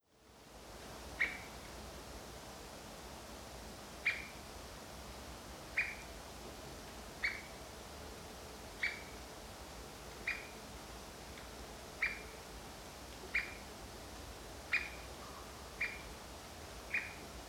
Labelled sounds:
White-backed Woodpecker (Dendrocopos leucotos)
- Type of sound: call
- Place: Bullmark, Umeå Municipality, Västerbotten County, Sweden
- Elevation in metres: 70
- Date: 2022-11-18 08:00